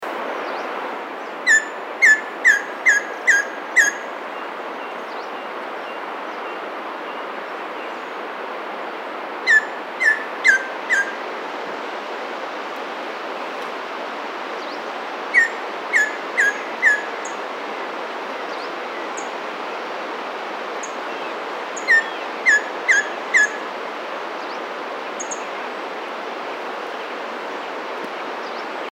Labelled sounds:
Giant Laughingthrush (Ianthocincla maxima)
- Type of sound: song
- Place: below Mengbishan, Sichuan, China
- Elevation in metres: 4100
- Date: 2013-06-01 15:18